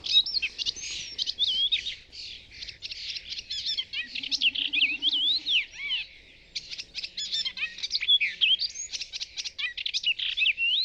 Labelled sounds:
Icterine Warbler (Hippolais icterina)
- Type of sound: song
- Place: Hummelstaviken, Trögden, Uppland, Sweden
- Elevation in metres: 0
- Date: 2023-06-03 06:13
- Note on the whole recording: SNR 51dB(ISO/ITU)